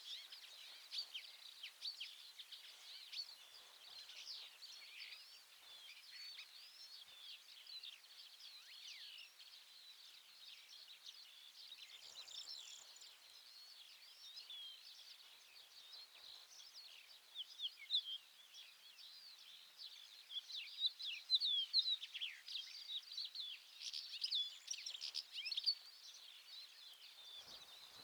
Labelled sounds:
Crested Lark (Galerida cristata)